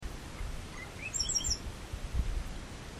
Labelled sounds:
Shiny Cowbird (Molothrus bonariensis)
- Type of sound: song
- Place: Banhado do Maçarico region, Rio Grande, Rio Grande do Sul, Brazil
- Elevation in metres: 18
- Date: 2011-12-07 16:00